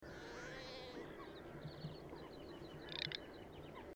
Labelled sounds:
Garganey (Spatula querquedula)
- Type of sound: call
- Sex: male
- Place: Cambridgeshire, Whittlesey, Coates, Eldernell wash, United Kingdom
- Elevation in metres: 0
- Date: 2018-05-18 10:30